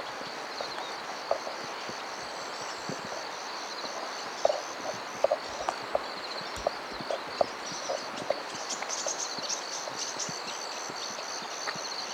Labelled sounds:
Chestnut-crested Yuhina (Staphida everetti)
- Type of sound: call